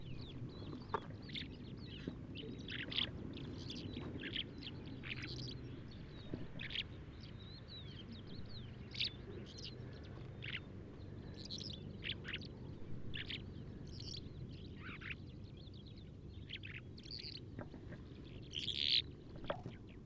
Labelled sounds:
Bimaculated Lark (Melanocorypha bimaculata)
- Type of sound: flight call
- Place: Dubai, United Arab Emirates
- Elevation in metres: 100
- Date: 2023-10-25 08:30